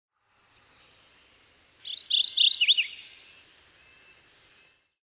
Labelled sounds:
Mourning Warbler (Geothlypis philadelphia)
- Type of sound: song
- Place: Road 2182, Nicolet National Forest (north of Argonne), Wisconsin, United States
- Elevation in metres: 500
- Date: 2011-05-25 07:06